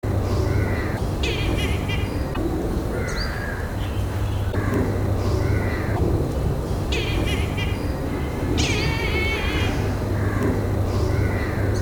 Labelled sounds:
Brahminy Kite (Haliastur indus)
- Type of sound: call
- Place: Bardez (near Calangute), North Goa, Goa, India
- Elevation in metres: 10
- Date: 2013-12-09 05:30